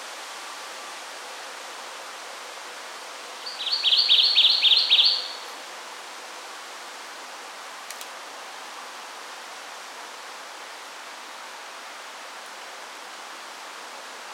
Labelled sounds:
Kentucky Warbler (Geothlypis formosa)
- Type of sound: song